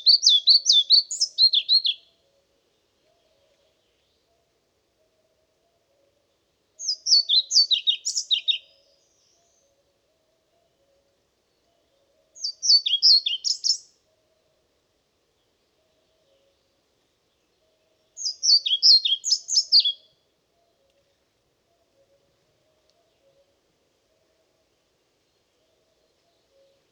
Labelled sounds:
European Pied Flycatcher (Ficedula hypoleuca)
- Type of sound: song